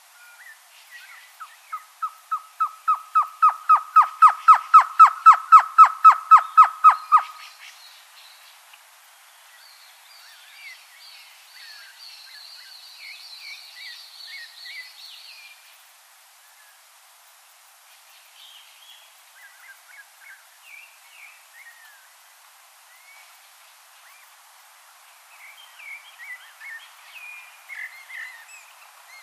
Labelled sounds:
Surucua Trogon (Trogon surrucura)
- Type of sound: song
- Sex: male
- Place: Caraça Sanctuary Private Reserve, Catas Altas, Minas Gerais, Brazil
- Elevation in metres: 1300
- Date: 2016-09-22 09:30